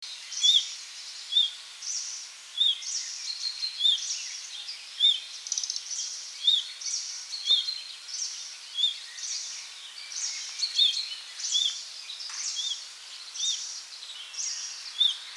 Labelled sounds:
Red-breasted Flycatcher (Ficedula parva)
- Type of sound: call
- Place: Hel, pucki, pomorskie, Poland
- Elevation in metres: 10
- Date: 2018-06-02 07:00